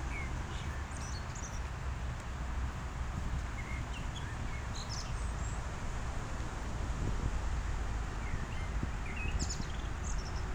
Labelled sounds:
Common Blackbird (Turdus merula)
- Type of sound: song